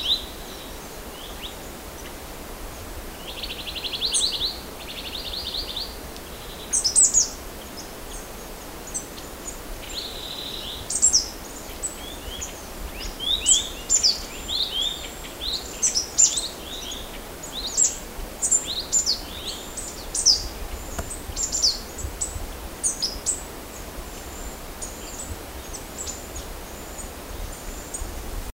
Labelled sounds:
Long-tailed Minivet (Pericrocotus ethologus)
- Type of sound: call
- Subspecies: favillaceus
- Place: Pangot pine forest, Uttarakhand, India
- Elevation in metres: 2300
- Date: 2011-03-02
- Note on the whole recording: Several birds moving about the upper story of some pines